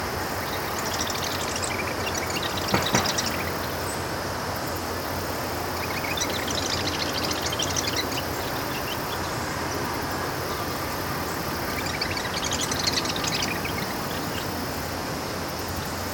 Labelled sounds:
Marsh Wren (Cistothorus palustris)
- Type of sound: song
- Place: Hawk Rise Sanctuary (near Linden), Union County, New Jersey, United States
- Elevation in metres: 0
- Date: 2020-10-01 07:30